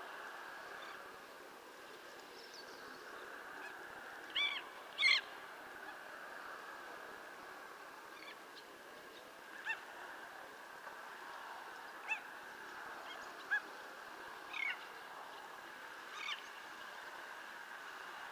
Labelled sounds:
Royal Tern (Thalasseus maximus)
- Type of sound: call